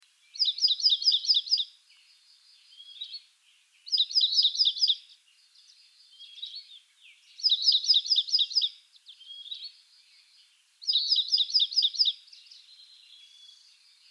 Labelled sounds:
Dark-eyed Junco (Junco hyemalis)
- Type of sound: dawn song
- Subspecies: dorsalis
- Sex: male
- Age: adult
- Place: Agua Chiquita area, Sacramento Mountains, Otero County, New Mexico, United States
- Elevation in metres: 2900
- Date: 2020-06-19 05:31
- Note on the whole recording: not seen; song at dawn